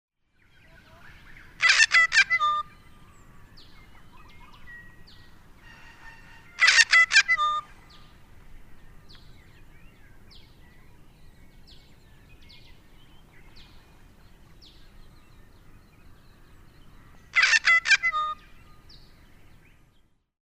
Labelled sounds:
Black Currawong (Strepera fuliginosa)
- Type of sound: song
- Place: Cloudy Bay road, Bruny, Tasmania, Australia
- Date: 2023-11-01 07:00